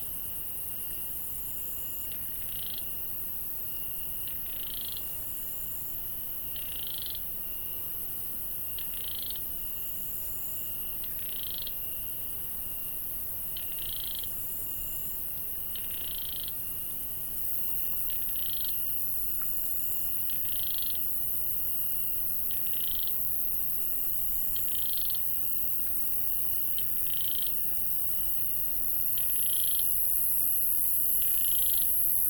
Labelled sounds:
Baillon's Crake (Zapornia pusilla)
- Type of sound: song